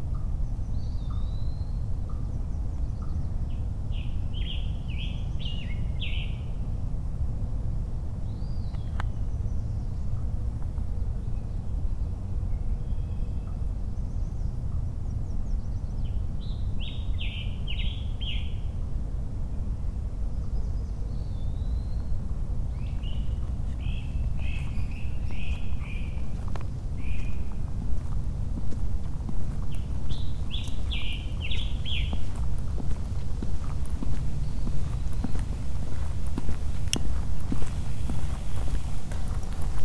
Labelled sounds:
Scarlet Tanager (Piranga olivacea)
- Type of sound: song